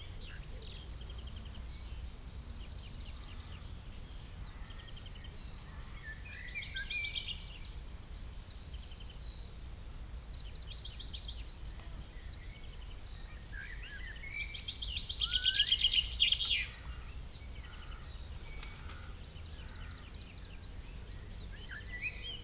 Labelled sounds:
Willow Warbler (Phylloscopus trochilus)